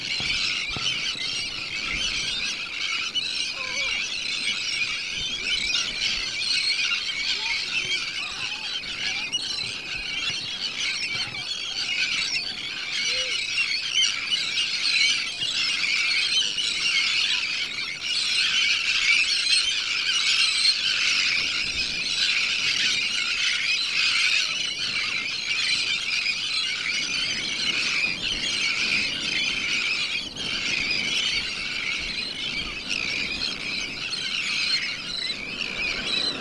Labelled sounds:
Sandwich Tern (Thalasseus sandvicensis)
- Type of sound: call, flight call
- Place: Baisse de Quenin - Piemanson - Camargue - Arles, France
- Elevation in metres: 0
- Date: 2021-08-02 18:30